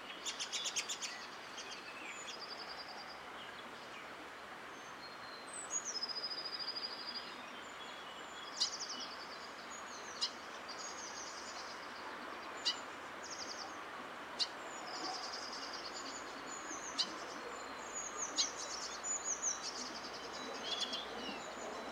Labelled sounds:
Common Starling (Sturnus vulgaris)